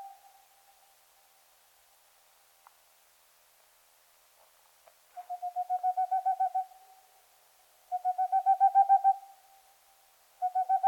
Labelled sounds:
Boreal Owl (Aegolius funereus)
- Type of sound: song